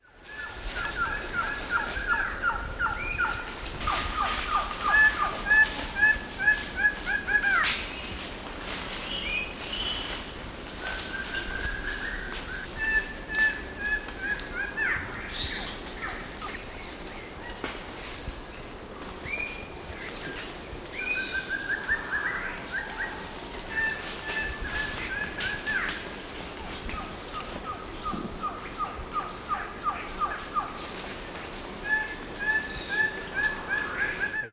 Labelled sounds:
Mouse-colored Antshrike (Thamnophilus murinus)
- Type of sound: song
- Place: Rio Grande forest reserve, Bolívar, Venezuela
- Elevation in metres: 160
- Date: 2015-02-05 00:00